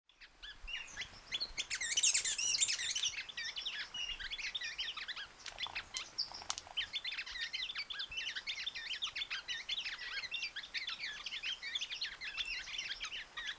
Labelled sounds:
Amethyst Sunbird (Chalcomitra amethystina)
- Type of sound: song
- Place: Mutinondo Wilderness area, Northern Province, Zambia
- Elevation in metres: 1500
- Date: 2021-08-01